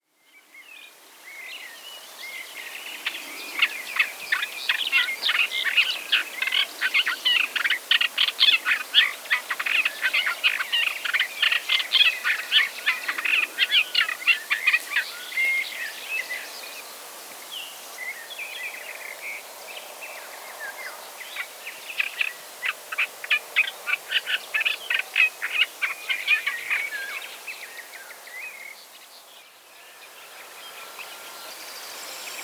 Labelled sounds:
Olive-tree Warbler (Hippolais olivetorum)
- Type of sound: song
- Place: Loutros, Evros, Greece
- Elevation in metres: 50
- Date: 2017-05-04 18:00